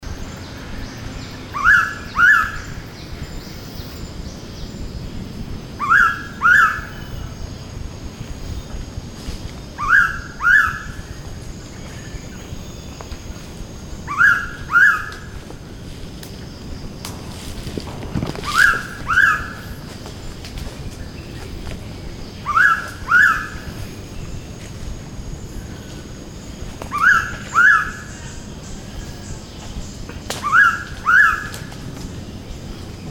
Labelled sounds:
Mangrove Pitta (Pitta megarhyncha)
- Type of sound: call
- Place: Pulau Ubin, Singapore
- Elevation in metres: 0
- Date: 2019-07-07 10:00